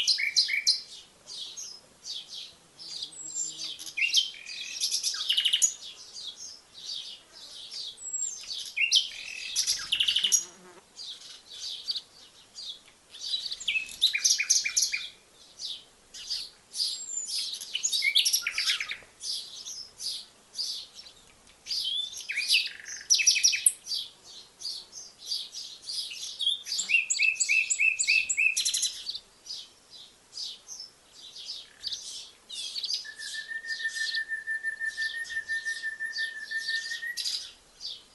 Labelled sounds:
House Sparrow (Passer domesticus)